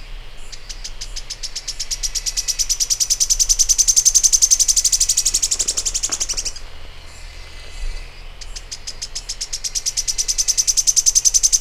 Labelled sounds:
Sharp-tailed Streamcreeper (Lochmias nematura)